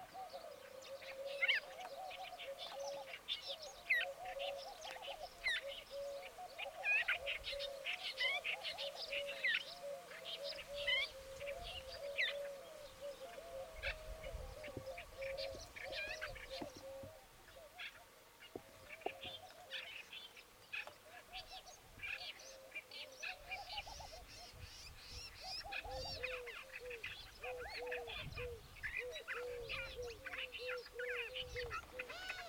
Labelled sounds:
Basra Reed Warbler (Acrocephalus griseldis)
- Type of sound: song